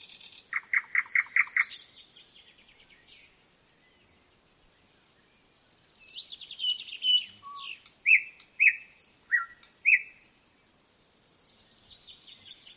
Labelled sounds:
Thrush Nightingale (Luscinia luscinia)
- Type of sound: song